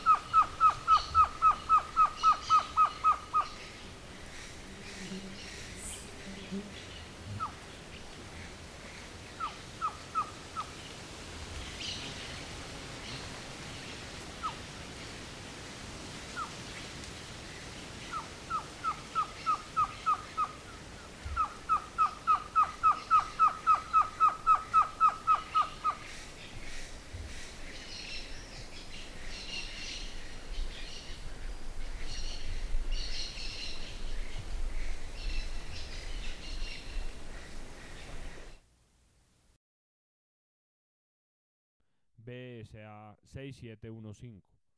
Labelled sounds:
Green-backed Trogon (Trogon viridis)